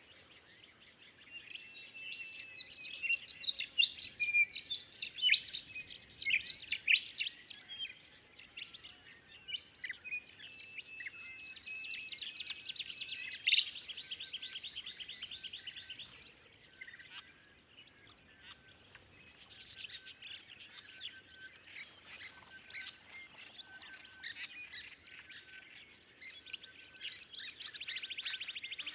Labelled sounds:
Rufous Songlark (Cincloramphus mathewsi)
- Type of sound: song